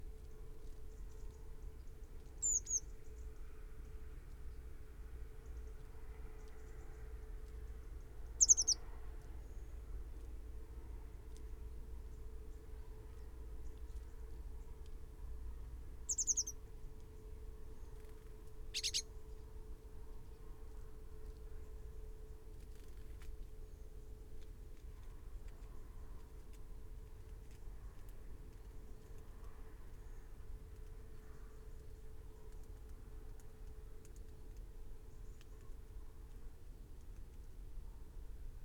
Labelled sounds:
Eurasian Blue Tit (Cyanistes caeruleus)
- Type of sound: call
- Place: Ryedale District (near Helperthorpe), North Yorkshire, England, United Kingdom
- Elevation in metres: 80
- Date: 2017-01-07 08:27
- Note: Blue tit call ... not filtered ... parabolic ... background noise ... bird foraging